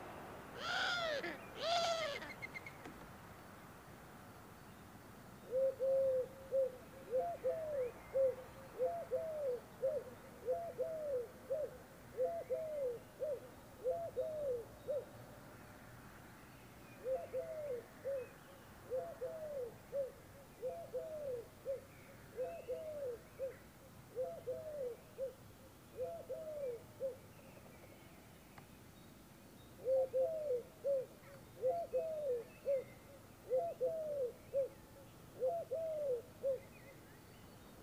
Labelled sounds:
Eurasian Collared Dove (Streptopelia decaocto)
- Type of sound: call, song
- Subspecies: decaocto
- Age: adult
- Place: IJsselstein, IJsselstein, Utrecht, Netherlands
- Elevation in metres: 0
- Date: 2020-06-03 05:12
- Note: vall, wing-beats, cooing